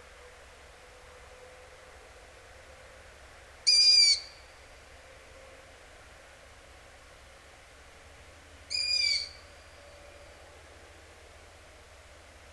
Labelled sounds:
Long-eared Owl (Asio otus)